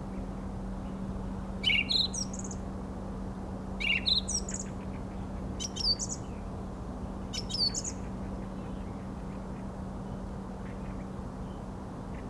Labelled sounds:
Song Thrush (Turdus philomelos)
- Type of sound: song